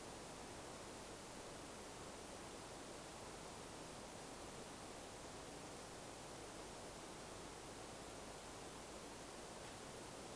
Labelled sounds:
Tawny Owl (Strix aluco)
- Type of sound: song